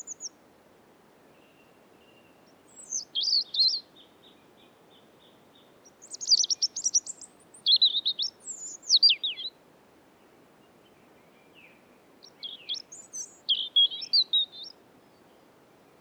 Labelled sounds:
European Robin (Erithacus rubecula)
- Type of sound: song